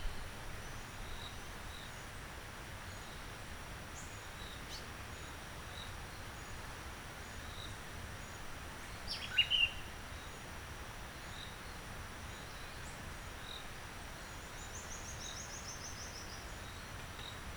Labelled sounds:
Bay Wren (Cantorchilus nigricapillus)